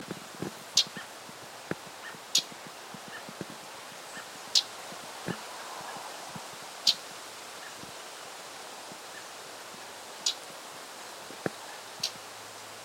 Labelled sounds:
Common Yellowthroat (Geothlypis trichas)
- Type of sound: call
- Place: Peterborough, Peterborough County, Ontario, Canada
- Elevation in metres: 220
- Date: 2015-07-10 17:30
- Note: Calling adjacent to cattail marsh (Miller Creek CA)